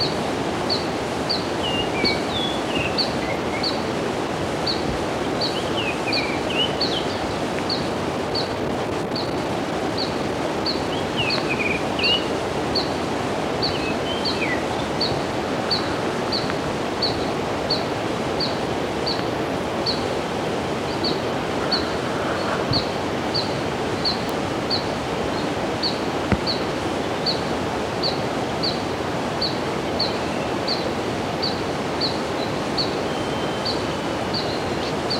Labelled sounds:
Orange-banded Flycatcher (Nephelomyias lintoni)
- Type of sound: dawn song